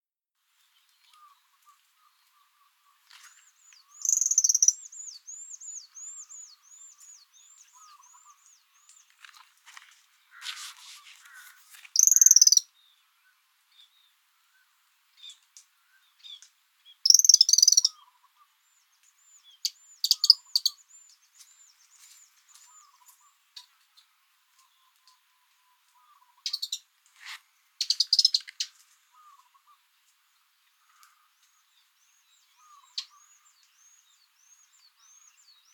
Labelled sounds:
Pallas's Grasshopper Warbler (Helopsaltes certhiola)
- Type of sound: call
- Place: Tambon Don Chang, Amphoe Mueang Khon Kaen, Chang Wat Khon Kaen, Thailand
- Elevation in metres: 150
- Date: 2021-02-28 08:00